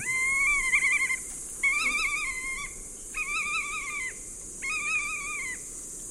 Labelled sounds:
Madagascar Buzzard (Buteo brachypterus)
- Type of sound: call
- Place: Zombitse-Vohibasia National Park, Madagascar
- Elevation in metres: 800
- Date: 2017-11-28 17:30